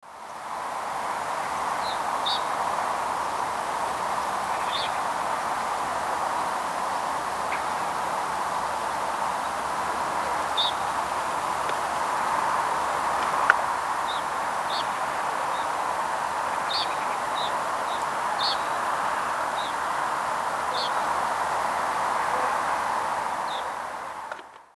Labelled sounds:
Common Reed Bunting (Emberiza schoeniclus)
- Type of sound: call
- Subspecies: schoeniclus
- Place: Send, Surrey, England, United Kingdom
- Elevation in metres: 10